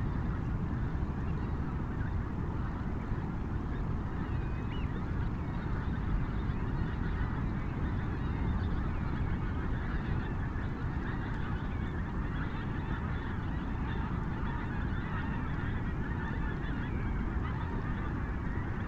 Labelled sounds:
Pink-footed Goose (Anser brachyrhynchus)